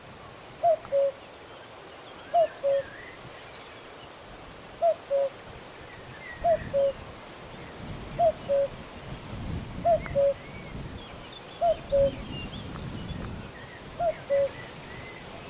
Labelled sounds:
Common Cuckoo (Cuculus canorus)
- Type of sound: song
- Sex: male
- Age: adult
- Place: Villars-les-Dombes, Ain, Auvergne-Rhône-Alpes, France
- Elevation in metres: 280
- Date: 2021-05-08 15:30